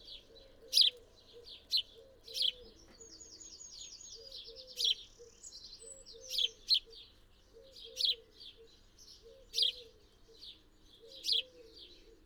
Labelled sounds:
House Sparrow (Passer domesticus)
- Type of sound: call